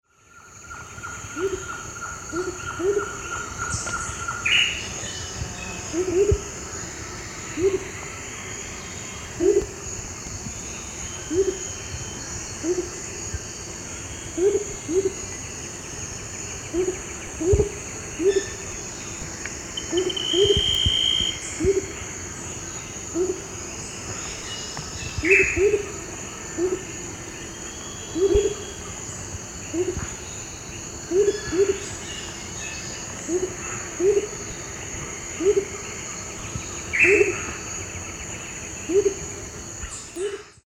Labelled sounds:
Amazonian Motmot (Momotus momota)
- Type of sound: song
- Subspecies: microstephanus
- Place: Orellana: Laguna Añangu ('Napo Wildlife Center'), s-bank Río Napo, Ecuador
- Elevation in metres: 230
- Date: 1995-12-14 6:00